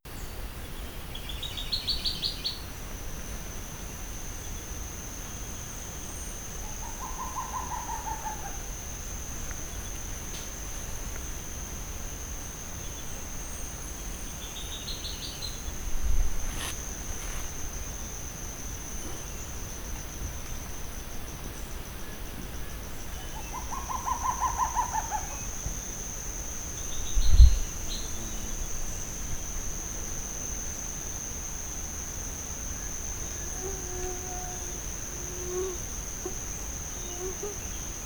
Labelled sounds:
Wedge-billed Woodcreeper (Glyphorynchus spirurus)
- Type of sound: song
- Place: Fortuna Forest Reserve, Chiriquí, Panama
- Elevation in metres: 1000
- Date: 2017-05-01 07:25